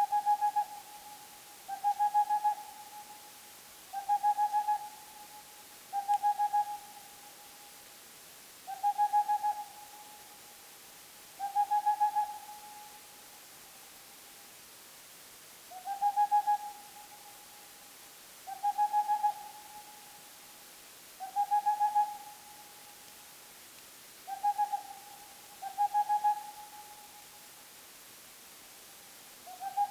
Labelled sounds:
Boreal Owl (Aegolius funereus)
- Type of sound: song